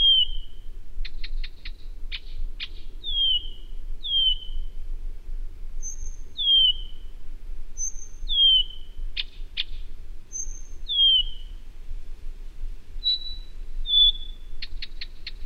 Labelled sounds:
Blyth's Reed Warbler (Acrocephalus dumetorum)
- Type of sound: song